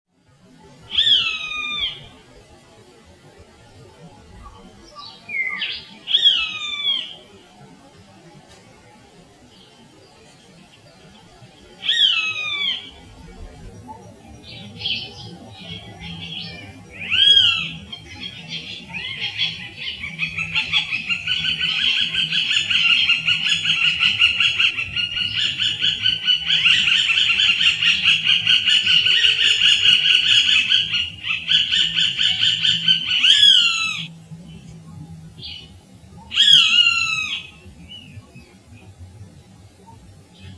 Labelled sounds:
Roadside Hawk (Rupornis magnirostris)
- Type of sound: call
- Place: Santa Rosa National Park, Costa Rica